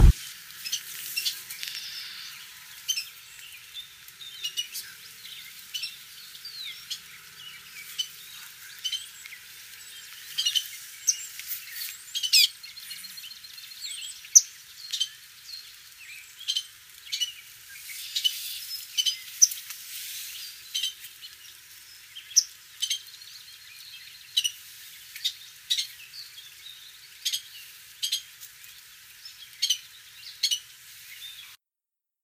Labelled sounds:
Virginia Rail (Rallus limicola)
- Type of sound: call
- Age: juvenile
- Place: Massachusetts (near Lynnfield), Essex County, Massachusetts, United States
- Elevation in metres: 20
- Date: 2017-07-27 09:30
- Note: Cleaned in Audacity. Habitat of wetlands with shrubs and small trees, as well as marsh. Known Virginia Rail breeding area